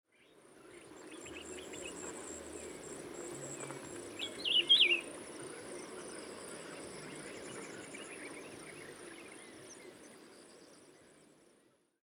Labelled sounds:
Marsh Tchagra (Bocagia minuta)
- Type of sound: call
- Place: Brenu beach road, Ghana
- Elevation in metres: 10
- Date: 2017-11-09 16:37